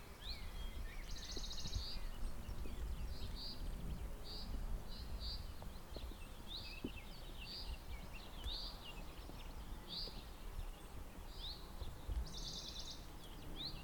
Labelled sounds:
Western Bonelli's Warbler (Phylloscopus bonelli)
- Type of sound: song